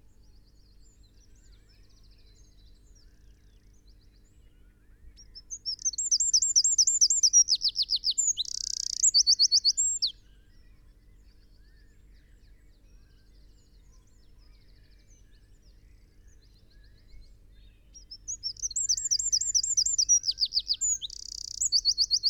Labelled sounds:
Eurasian Wren (Troglodytes troglodytes)
- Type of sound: song